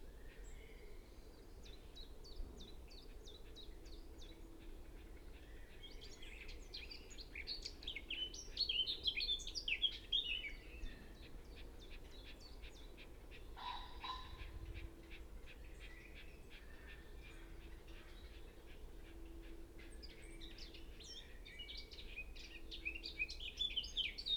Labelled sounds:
Eurasian Blackcap (Sylvia atricapilla)
- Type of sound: song